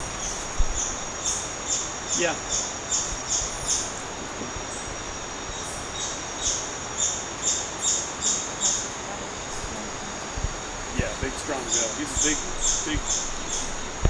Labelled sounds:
Streak-capped Treehunter (Thripadectes virgaticeps)
- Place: PNN Tatamá - Cerro Montezuma, Colombia
- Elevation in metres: 1300
- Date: 2023-06-17 09:00